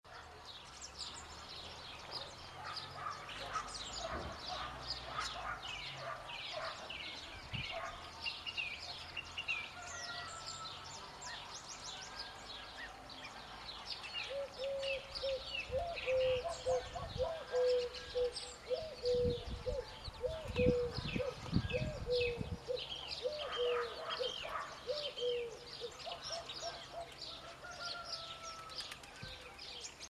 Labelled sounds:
Eurasian Collared Dove (Streptopelia decaocto)
- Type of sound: song
- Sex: male
- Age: adult
- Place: Toky, Pidvolochys'kyi district, Ternopil's'ka oblast, Ukraine
- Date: 2020-04-06 18:08